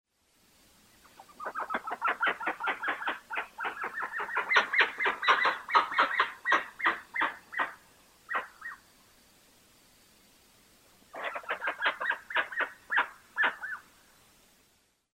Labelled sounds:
Yungas Guan (Penelope bridgesi)
- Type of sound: call
- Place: Serrania de Acambuco (Alto Macueta), Tartagal, Salta, Argentina
- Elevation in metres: 1000
- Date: 2005-03-24